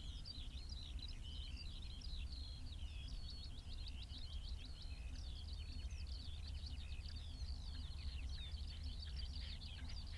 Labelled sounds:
Red-legged Partridge (Alectoris rufa)
- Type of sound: call